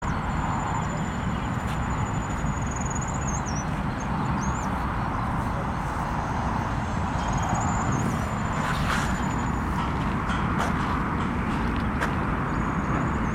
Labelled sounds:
Indochinese Bush Lark (Mirafra erythrocephala)
- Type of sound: call, song
- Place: Tambon Hua Hin, Amphoe Hua Hin, Chang Wat Prachuap Khiri Khan, Thailand
- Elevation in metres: 10
- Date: 2016-01-19 08:30